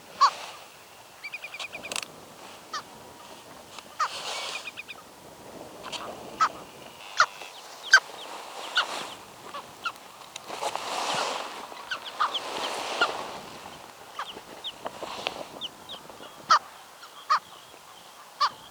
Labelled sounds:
Parasitic Jaeger (Stercorarius parasiticus)
- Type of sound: alarm call
- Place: Eastern Region, Iceland
- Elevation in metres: 10
- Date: 2018-08-02 20:00